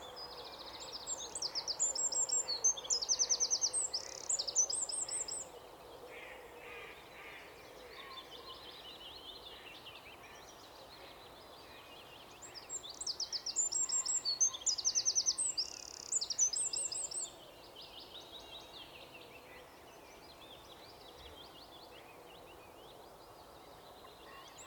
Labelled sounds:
Eurasian Wren (Troglodytes troglodytes)